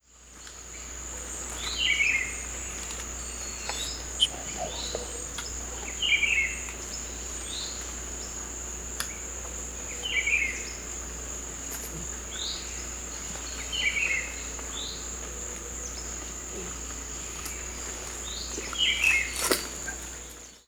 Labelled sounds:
Rufous-browed Peppershrike (Cyclarhis gujanensis)
- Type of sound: song
- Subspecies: gujanensis
- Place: Kabalebo, Kabalebo, Sipaliwini, Suriname
- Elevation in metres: 100
- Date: 2023-02-26 10:00